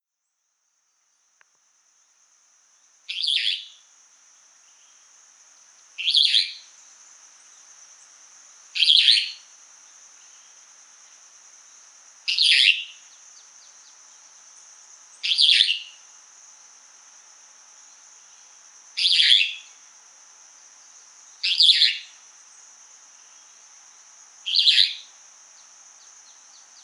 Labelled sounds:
Long-tailed Glossy Starling (Lamprotornis caudatus)
- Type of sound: song
- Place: Serrekunda, Kanifing Municipal Council, West Coast Region, Gambia
- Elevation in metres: 10
- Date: 2018-10-18 07:03